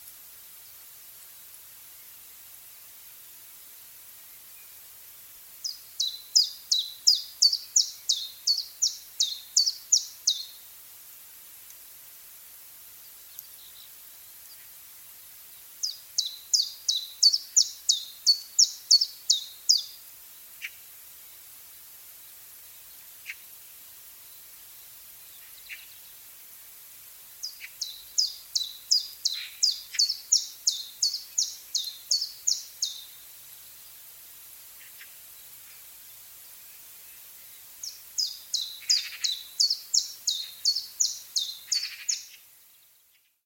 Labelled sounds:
Common Chiffchaff (Phylloscopus collybita)
- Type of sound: song